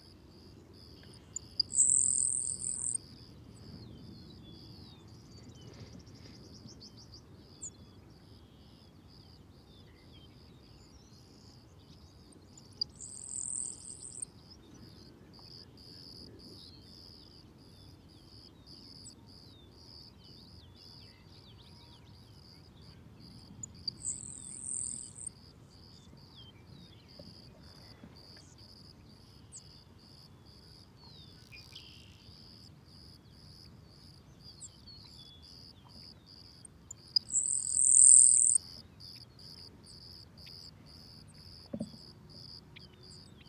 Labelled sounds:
Grasshopper Sparrow (Ammodramus savannarum)
- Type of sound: song